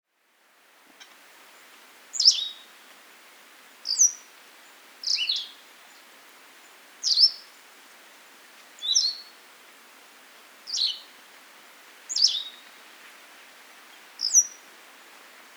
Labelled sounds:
Wood Pipit (Anthus nyassae)
- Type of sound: song
- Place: Kasanka National Park, Zambia
- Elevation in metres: 1200
- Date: 2020-06-22